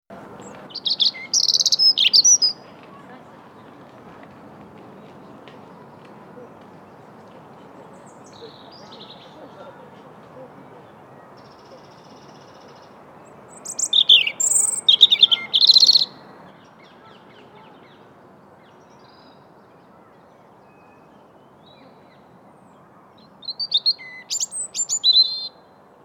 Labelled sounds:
European Robin (Erithacus rubecula)
- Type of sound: song
- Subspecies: rubecula
- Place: Villemoisson-sur-Orge, Essonne, Île-de-France, France
- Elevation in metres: 40
- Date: 2016-03-17 17:30
- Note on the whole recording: A male singing just at four meters from me